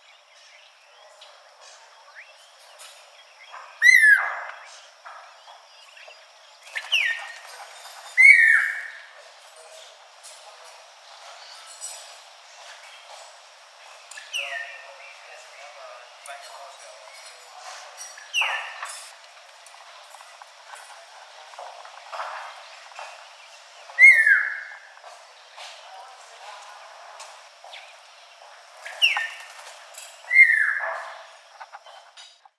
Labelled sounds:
Red-winged Starling (Onychognathus morio)
- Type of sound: call
- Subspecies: morio
- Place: Ngulia Lodge, Tsavo West NP, Kenya
- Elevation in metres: 950
- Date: 2017-04-03 07:40
- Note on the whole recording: A bird calling from rafters in the dining room